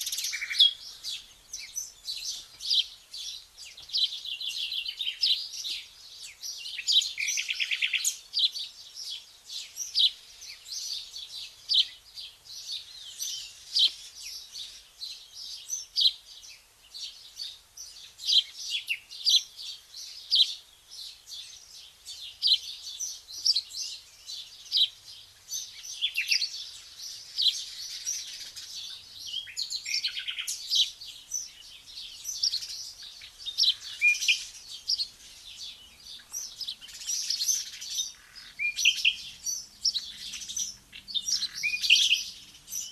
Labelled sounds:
House Sparrow (Passer domesticus)